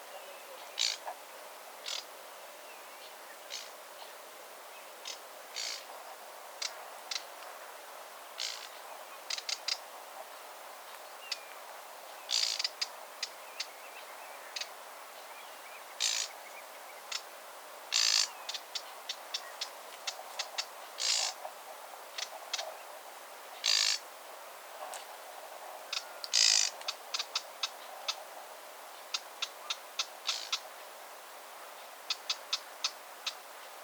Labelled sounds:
African Reed Warbler (Acrocephalus baeticatus)
- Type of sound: call
- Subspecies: suahelicus
- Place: Malindi, Malindi, Kilifi County, Kenya
- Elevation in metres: 10
- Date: 2022-04-22 10:00
- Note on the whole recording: calls of several "plain reed-warbler-type" birds in mangroves, one carrying nesting material (= resident birds), probably A. baeticatus suahelicus. A. scirpaceus avicenniae could not visually be excluded, but to date not known to be resident this far south